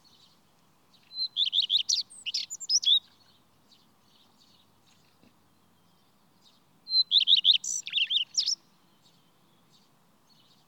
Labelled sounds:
Common Redstart (Phoenicurus phoenicurus)
- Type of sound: song